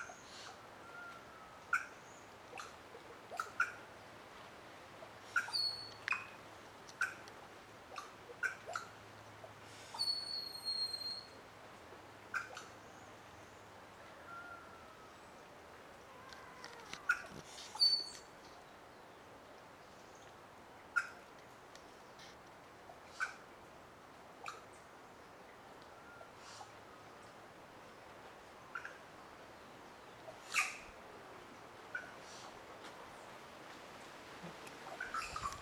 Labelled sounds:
Red-bellied Grackle (Hypopyrrhus pyrohypogaster)
- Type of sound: song